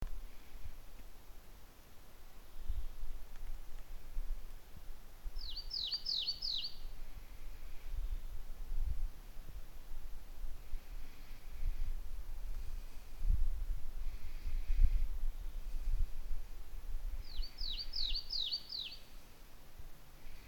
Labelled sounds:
European Pied Flycatcher (Ficedula hypoleuca)
- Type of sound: song
- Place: Inari, Northern Lapland, Lapland, Finland
- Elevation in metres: 172
- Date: 2019-06-12 13:30